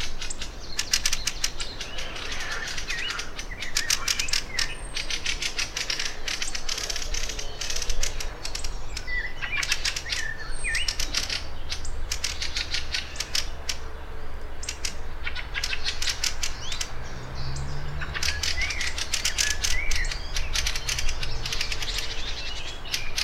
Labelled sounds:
Fieldfare (Turdus pilaris)